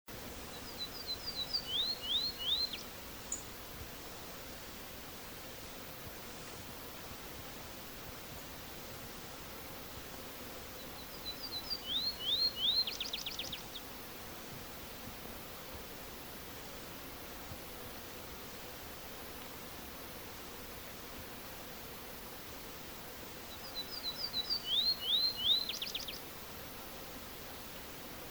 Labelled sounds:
Morelet's Seedeater (Sporophila morelleti)
- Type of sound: song
- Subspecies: morelleti
- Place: Rio Bravo Research Area, Orange Walk Dist., Belize
- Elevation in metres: 100
- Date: 1994-02-22
- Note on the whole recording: Natural song from male